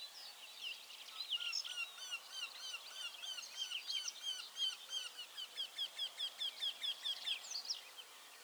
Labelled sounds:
Eurasian Wryneck (Jynx torquilla)
- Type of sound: song
- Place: Hov, Uppsala, Uppsala län, Sweden
- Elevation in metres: 30
- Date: 2023-05-31 06:17